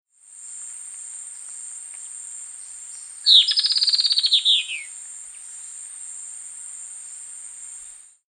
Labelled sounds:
Yellow-crowned Elaenia (Myiopagis flavivertex)
- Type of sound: call
- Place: Cumaceba lodge, Loreto, Peru
- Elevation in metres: 100
- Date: 2010-07-30 9:30